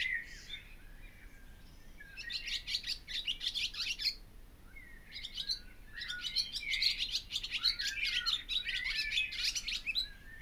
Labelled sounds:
Barn Swallow (Hirundo rustica)
- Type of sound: song